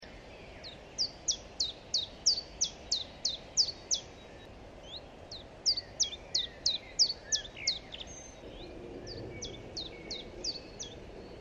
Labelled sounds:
Common Chiffchaff (Phylloscopus collybita)
- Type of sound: song
- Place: Borzonasca, Città Metropolitana di Genova, Liguria, Italy
- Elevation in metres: 650
- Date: 2021-04-14 18:00